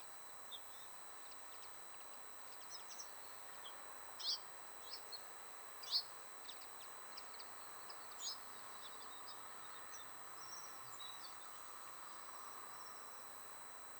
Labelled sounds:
Twite (Linaria flavirostris)
- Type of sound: call
- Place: Hov, Uppsala, Uppsala län, Sweden
- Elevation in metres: 30
- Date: 2019-10-12 14:30